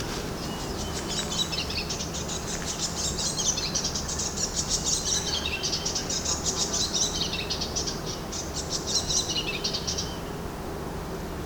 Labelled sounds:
Western Olivaceous Warbler (Iduna opaca)
- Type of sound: song
- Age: adult, uncertain
- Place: University Campus, Maiduguri, Borno, Nigeria
- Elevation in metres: 340
- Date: 2020-08-24 11:00
- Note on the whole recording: Based on subsequent sightings under clearer view conditions